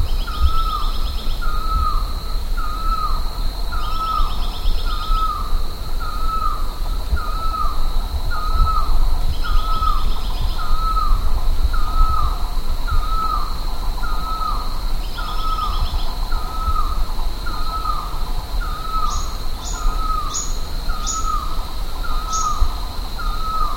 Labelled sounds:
Great Barbet (Psilopogon virens)
- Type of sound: song